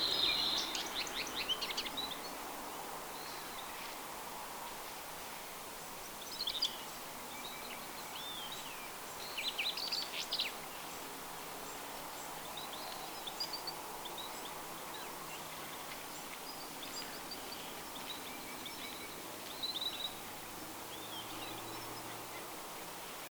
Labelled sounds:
Lawrence's Goldfinch (Spinus lawrencei)
- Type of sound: song